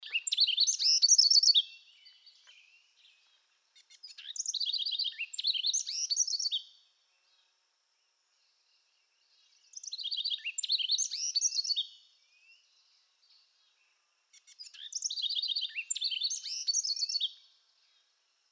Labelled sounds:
House Wren (Troglodytes aedon)
- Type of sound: song
- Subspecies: cahooni
- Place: Mesa El Campanero, Yécora, Sonora, Mexico
- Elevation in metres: 2100
- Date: 2018-07-28 06:51